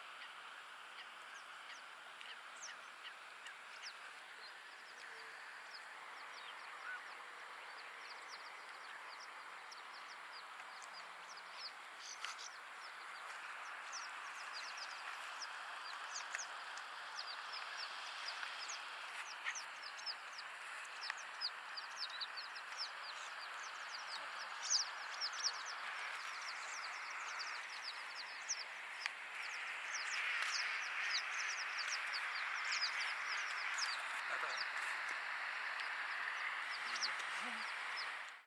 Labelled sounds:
Western Yellow Wagtail (Motacilla flava)
- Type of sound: flight call